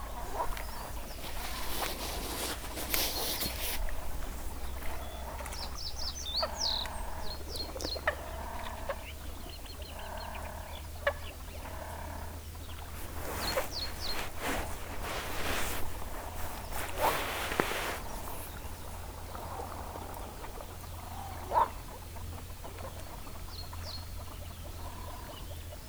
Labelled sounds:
Common Reed Bunting (Emberiza schoeniclus)
- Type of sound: song